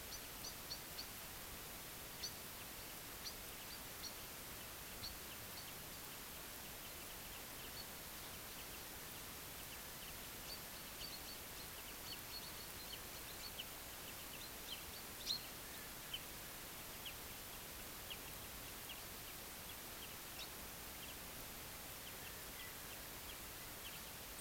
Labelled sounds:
Common Chaffinch (Fringilla coelebs)
- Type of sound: nocturnal flight call
- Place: EIN Alta Garrotxa - Puig de les Bruixes, Spain
- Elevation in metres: 1300
- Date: 2020-10-28 06:48
- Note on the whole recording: NFCGarrotxa2020. AM4. Recorded with Audiomoth+parabollic dish. No sound filtering or any other modifications. Habitat: Mountain pass in open mixed eurosiberian forest